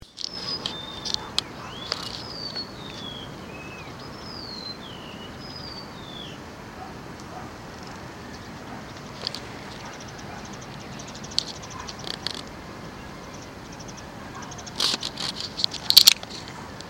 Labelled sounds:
Golden-bellied Gerygone (Gerygone sulphurea)
- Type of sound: song
- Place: La Loma Catholic Cemetery, Caloocan City, Metro Manila, Philippines
- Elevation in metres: 20
- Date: 2014-03-24 06:18
- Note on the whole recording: A pair of birds foraging among the branches of a fig tree